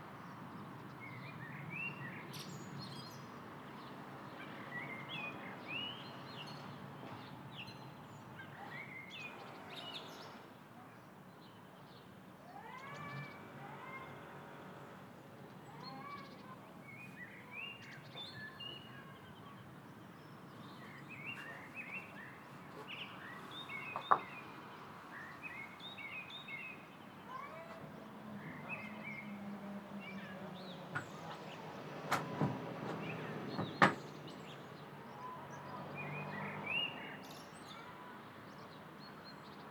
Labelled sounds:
Common Blackbird (Turdus merula)
- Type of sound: song